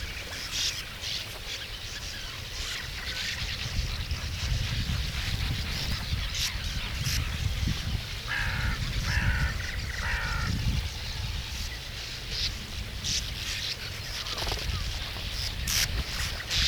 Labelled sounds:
Sand Martin (Riparia riparia)